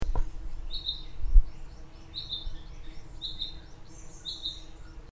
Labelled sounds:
Common Chaffinch (Fringilla coelebs)
- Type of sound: call
- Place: Baltasound, Shetland Islands, Scotland, United Kingdom
- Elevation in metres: 10
- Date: 2022-06-05 14:00